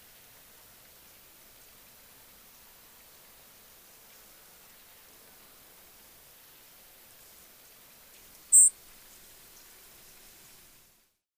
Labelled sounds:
Lincoln's Sparrow (Melospiza lincolnii)
- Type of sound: call